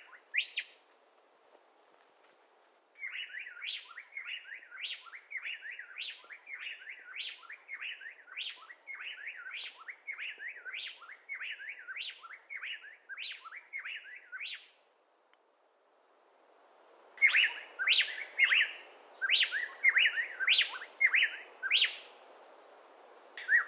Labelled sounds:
Plain-tailed Wren (Pheugopedius euophrys)
- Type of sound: duet